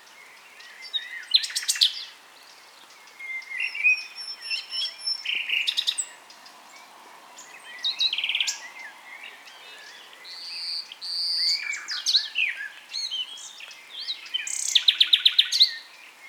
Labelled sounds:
Common Nightingale (Luscinia megarhynchos)
- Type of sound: song